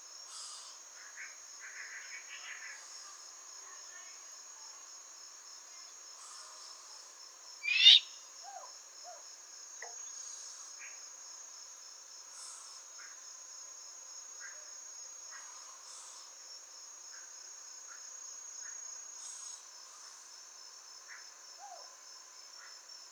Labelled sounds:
Brown Fish Owl (Ketupa zeylonensis)
- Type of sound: begging call